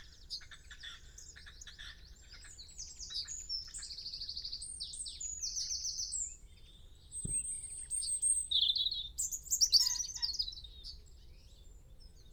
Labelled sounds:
European Robin (Erithacus rubecula)
- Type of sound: song